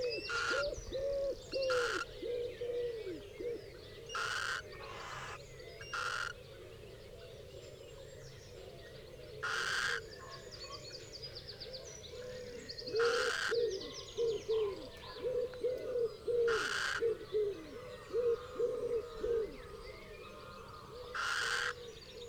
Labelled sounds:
Little Owl (Athene noctua)
- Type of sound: call